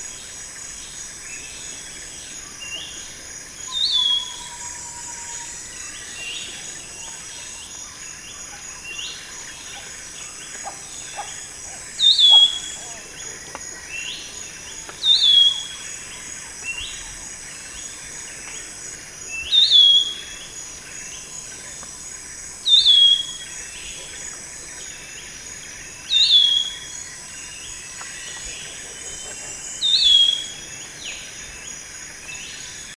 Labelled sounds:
Bornean Black-capped Babbler (Pellorneum capistratoides)
- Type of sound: song